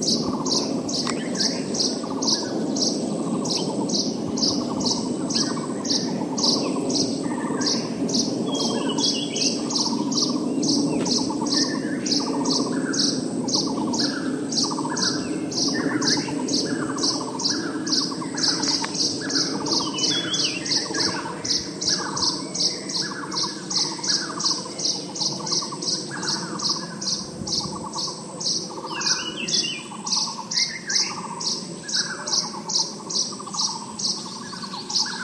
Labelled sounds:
Russet Sparrow (Passer cinnamomeus)
- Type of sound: song